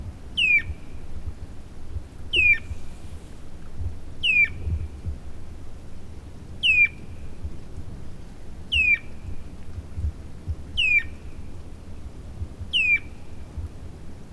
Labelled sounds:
Tawny Antpitta (Grallaria quitensis)
- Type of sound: song
- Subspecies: alticola
- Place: Andes, Cerrito, Santander, Colombia
- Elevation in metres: 4100
- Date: 2019-05-24 12:00